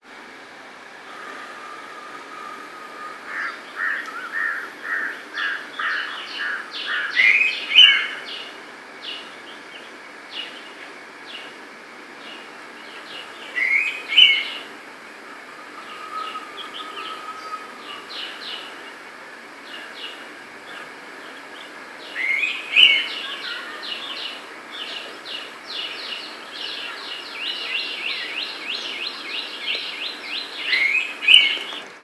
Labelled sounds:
Indian Pitta (Pitta brachyura)
- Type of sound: call, song
- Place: Mothi Desai Gaon, Thane, Maharashtra, India
- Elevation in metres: 20
- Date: 2016-06-07 12:00